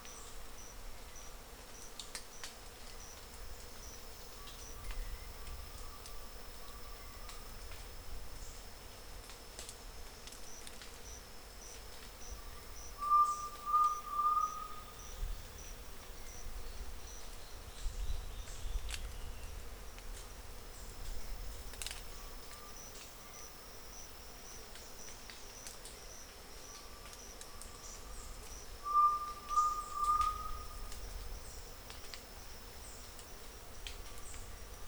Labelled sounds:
Undulated Tinamou (Crypturellus undulatus)
- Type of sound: song